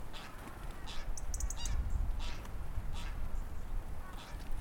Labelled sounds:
Greylag Goose (Anser anser)
- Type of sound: call
- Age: adult
- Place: Isle of Rum, Scotland, United Kingdom
- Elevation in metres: 10
- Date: 2021-01-31 11:29